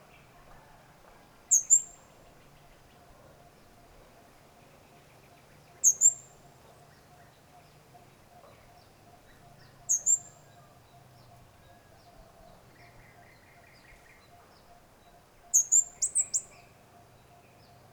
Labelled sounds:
Scarlet-backed Flowerpecker (Dicaeum cruentatum)
- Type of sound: call
- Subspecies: cruentatum
- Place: Kep, Cambodia
- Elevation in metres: 10
- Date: 2012-01-12 10:14